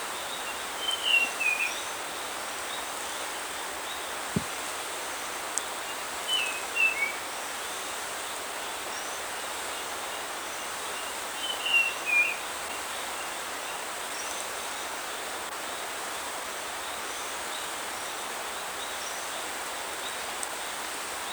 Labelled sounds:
Olive-flanked Ground Robin (Cossypha anomala)
- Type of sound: song